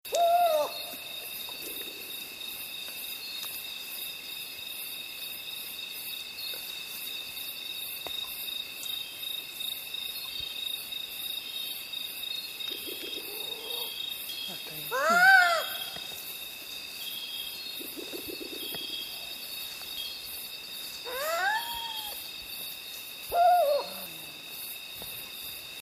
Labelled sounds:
Tawny-browed Owl (Pulsatrix koeniswaldiana)
- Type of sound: call
- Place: Viçosa, Minas Gerais, Brazil
- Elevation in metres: 800
- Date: 2013-04-23 20:30